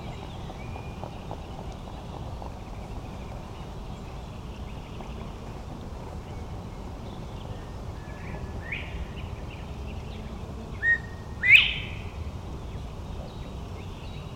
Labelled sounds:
Northern Bobwhite (Colinus virginianus)
- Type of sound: song